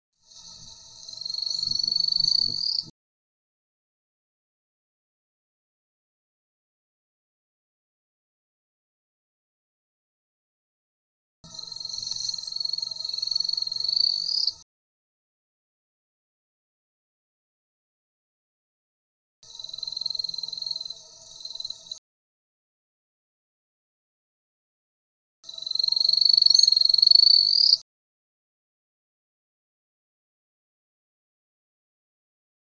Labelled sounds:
Slender-billed Inezia (Inezia tenuirostris)
- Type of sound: song
- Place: INPARQUES Lara (near Barquisimeto), Iribarren, Lara, Venezuela
- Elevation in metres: 550
- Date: 2018-05-14 09:30